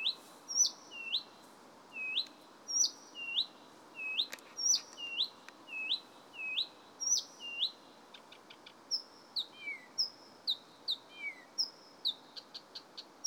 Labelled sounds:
Blyth's Reed Warbler (Acrocephalus dumetorum)
- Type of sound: song